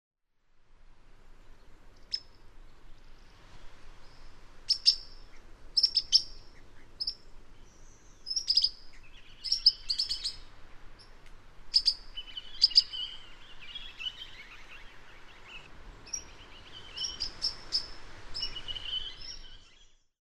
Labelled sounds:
Swift Parrot (Lathamus discolor)
- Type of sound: call
- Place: Waterfall Creek State Reserve, Bruny, Tasmania, Australia
- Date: 2023-10-31 08:00